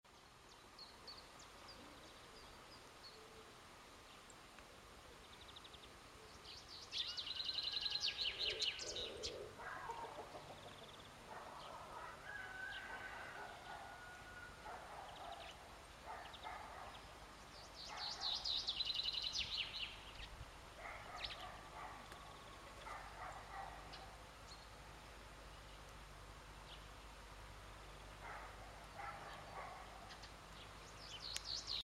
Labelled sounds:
Common Chaffinch (Fringilla coelebs)
- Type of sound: song
- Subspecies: coelebs
- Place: Toky, Pidvolochys'kyi district, Ternopil's'ka oblast, Ukraine
- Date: 2022-04-19 10:52